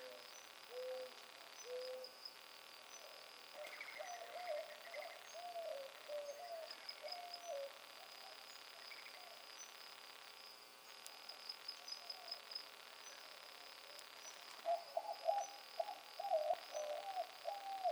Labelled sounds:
Brown-crested Flycatcher (Myiarchus tyrannulus)
- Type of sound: call